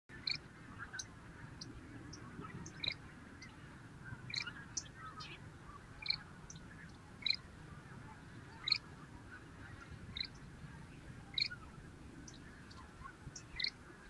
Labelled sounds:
Great Grey Shrike (Lanius excubitor)
- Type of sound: song
- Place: Oder-Spree (near Tauche), Brandenburg, Germany
- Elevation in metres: 60
- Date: 2016-10-15 07:42